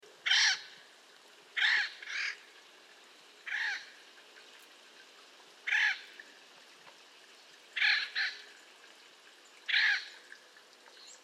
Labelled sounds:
Acorn Woodpecker (Melanerpes formicivorus)
- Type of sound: alarm call
- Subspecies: formicivorus
- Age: adult
- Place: Portal, Arizona, United States
- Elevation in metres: 1400
- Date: 2020-10-16 09:53
- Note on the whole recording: alarmed at presence of Cooper's Hawk; multiple birds; interval altered at 1:18; (M. f. aculeata of Phillips et al.)